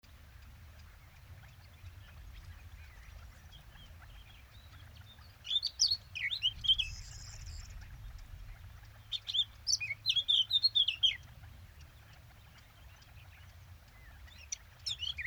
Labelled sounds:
Eurasian Blackcap (Sylvia atricapilla)
- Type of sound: song
- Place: Alto Guadalquivir (near Villafranca de Córdoba), Córdoba, Andalucía, Spain
- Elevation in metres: 170
- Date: 2018-03-22